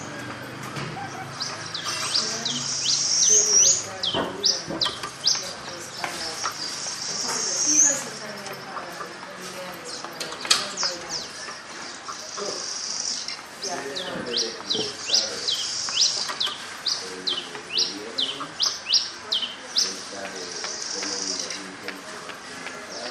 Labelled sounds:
Red Pileated Finch (Coryphospingus cucullatus)
- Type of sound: song